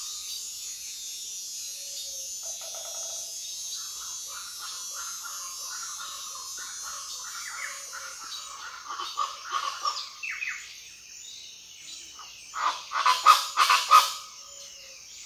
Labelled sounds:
Little Chachalaca (Ortalis motmot)
- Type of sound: song